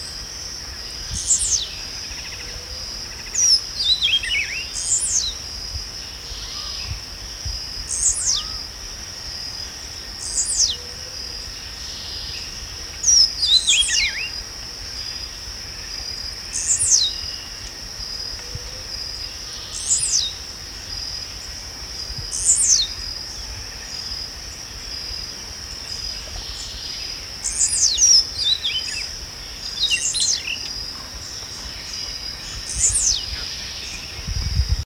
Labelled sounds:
Blue-black Grassquit (Volatinia jacarina)
- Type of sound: song